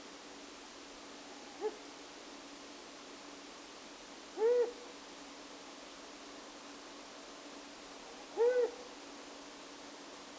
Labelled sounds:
Long-eared Owl (Asio otus)
- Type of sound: song
- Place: Hov, Uppsala, Uppsala län, Sweden
- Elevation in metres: 30
- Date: 2024-03-12 21:16